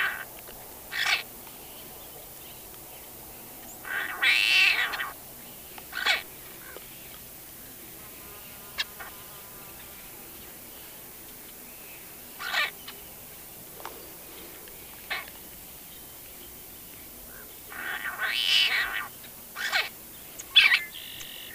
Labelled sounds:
Tricolored Blackbird (Agelaius tricolor)
- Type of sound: song